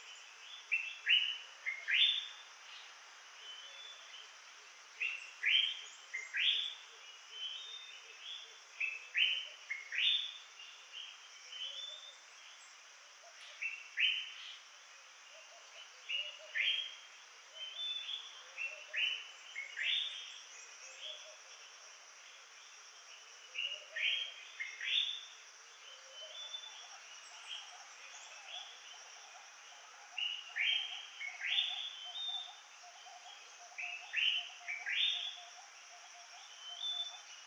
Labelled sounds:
Common Bulbul (Pycnonotus barbatus)
- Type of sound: song